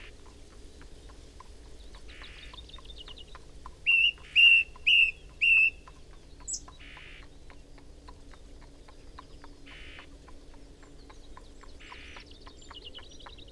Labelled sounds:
Song Thrush (Turdus philomelos)
- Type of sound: song